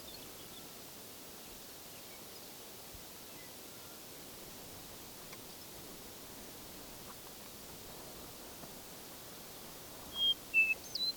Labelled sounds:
Western Meadowlark (Sturnella neglecta)